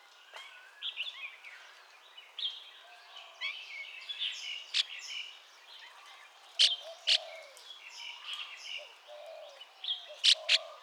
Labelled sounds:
White-shouldered Starling (Sturnia sinensis)
- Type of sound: call